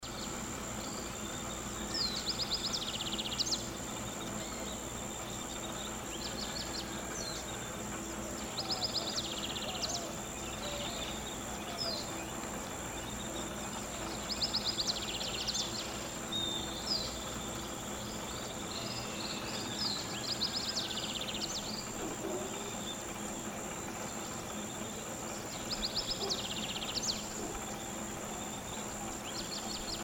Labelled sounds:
House Wren (Troglodytes aedon)
- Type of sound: song
- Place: El Progreso, Yoro, Honduras
- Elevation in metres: 30
- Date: 2013-11-24 07:30